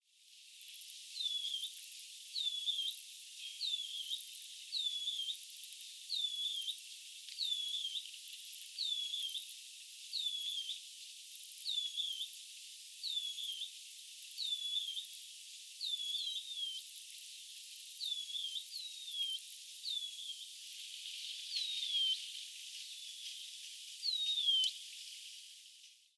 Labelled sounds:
Band-winged Nightjar (Systellura longirostris)
- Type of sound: call
- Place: Quebrada de las Masas, Chile
- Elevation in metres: 2500
- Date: 2016-03-15 20:30